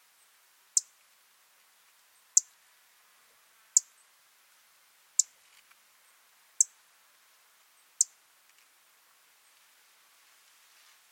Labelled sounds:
LeConte's Sparrow (Ammospiza leconteii)
- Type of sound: call